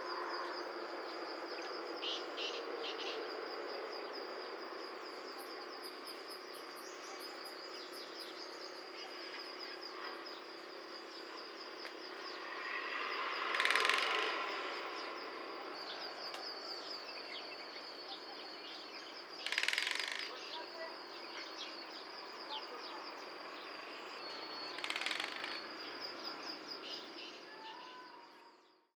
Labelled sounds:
Sind Woodpecker (Dendrocopos assimilis)
- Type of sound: drumming